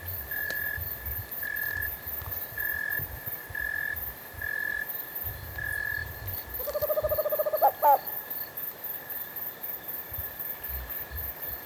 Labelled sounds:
Tropical Screech Owl (Megascops choliba)